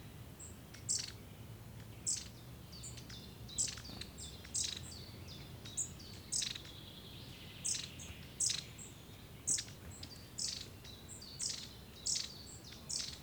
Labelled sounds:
Long-tailed Tit (Aegithalos caudatus)